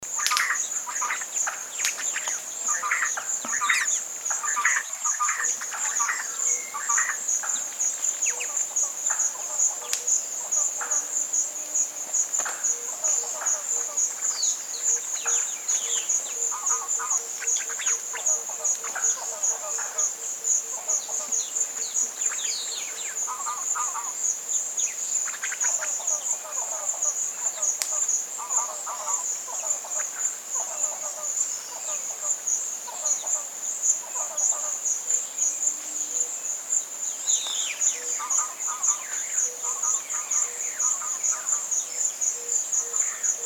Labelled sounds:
Chestnut-fronted Helmetshrike (Prionops scopifrons)
- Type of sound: call
- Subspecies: scopifrons
- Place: Arabuko-Sokoke Forest, Kenya
- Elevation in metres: 60
- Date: 2018-12-03 07:05